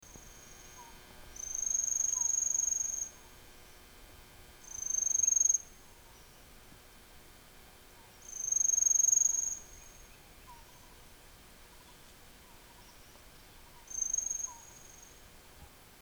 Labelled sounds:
Indochinese Bush Lark (Mirafra erythrocephala)
- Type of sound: song, song (trill)
- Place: Prey Srorng Community Forest, Oddar Meanchey Province, Cambodia
- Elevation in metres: 60
- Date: 2010-11-18 07:10